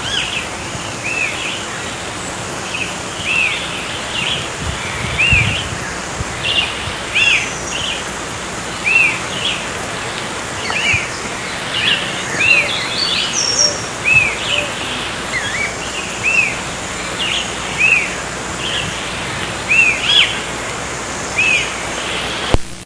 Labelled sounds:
Chilean Elaenia (Elaenia chilensis)
- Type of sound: call